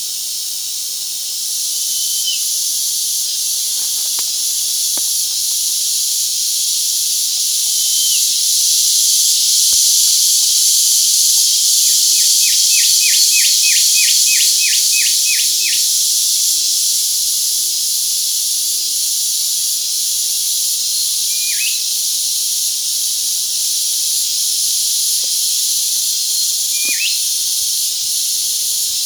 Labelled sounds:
Wallacean Whistler (Pachycephala arctitorquis)
- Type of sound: call, song
- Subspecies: kebirensis
- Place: Elo village area, Sermata Island, Maluku Barat Daya, Maluku, Indonesia
- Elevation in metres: 100
- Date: 2010-11-03 08:30
- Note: lots of crickets